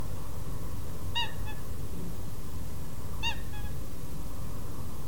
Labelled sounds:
Eurasian Coot (Fulica atra)
- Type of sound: flight call, nocturnal flight call
- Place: Great Britain (near Hunmanby), North Yorkshire, England, United Kingdom
- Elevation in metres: 60
- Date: 2020-07-12 23:30